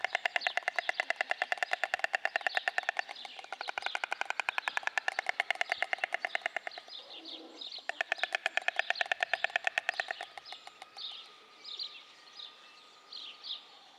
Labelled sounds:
White Stork (Ciconia ciconia)
- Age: juvenile
- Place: Criewen, Germany
- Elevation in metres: 0
- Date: 2023-05-26 11:50
- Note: Two almost adult nestlings on artificial nesting site